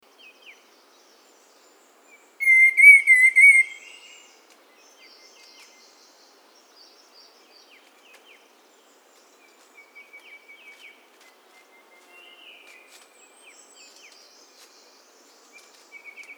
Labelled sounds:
Cachar Wedge-billed Babbler (Stachyris roberti)
- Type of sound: song
- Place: Mishmi Hills, rd up to Muyudia hotel, Arunachal Pradesh, India
- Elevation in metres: 1900
- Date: 2013-04-09 08:10
- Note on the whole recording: Same bird as on XC157933, XC157934, XC157935